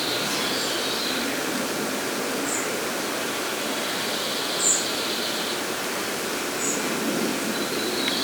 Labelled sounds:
Siberian Thrush (Geokichla sibirica)
- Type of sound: flight call
- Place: Road to Teplie Ozera, Irkutsk Oblast, Russian Federation
- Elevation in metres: 480
- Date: 2019-06-21 05:00